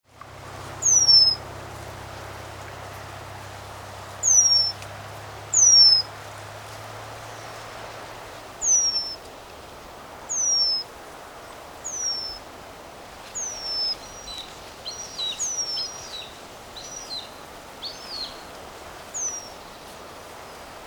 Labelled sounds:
Eurasian Penduline Tit (Remiz pendulinus)
- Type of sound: call
- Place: Saintes-Maries-de-la-Mer, Bouches-du-Rhone, Provence-Alpes-Côte d'Azur, France
- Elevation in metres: 0
- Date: 1993-12-14 16:30